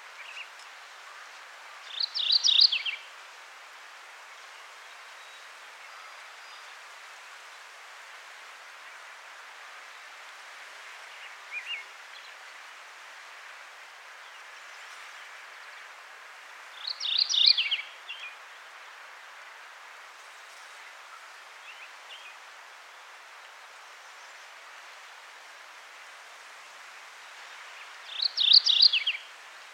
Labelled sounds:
Mourning Warbler (Geothlypis philadelphia)
- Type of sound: song